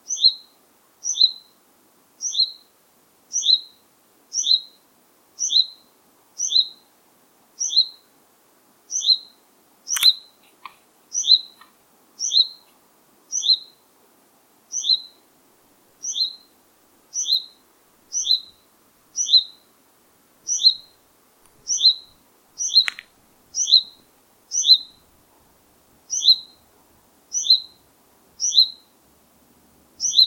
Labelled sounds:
Hutton's Vireo (Vireo huttoni)
- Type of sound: song